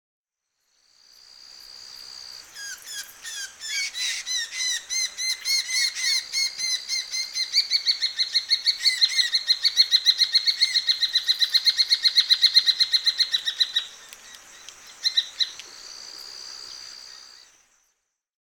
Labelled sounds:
White-plumed Honeyeater (Ptilotula penicillata)
- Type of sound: call
- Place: Longreach, Queensland, Australia
- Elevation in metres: 190
- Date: 2013-05-01 17:00